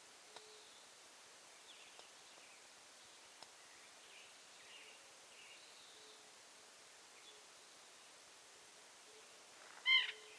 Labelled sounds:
White-breasted Nuthatch (Sitta carolinensis)
- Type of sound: call